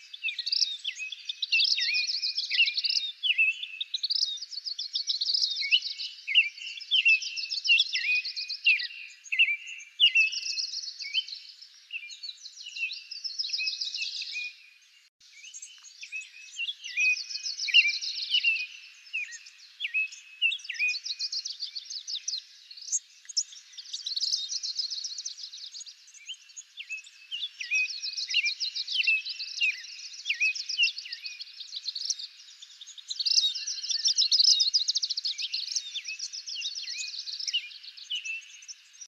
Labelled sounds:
Summer Tanager (Piranga rubra)
- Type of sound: dawn song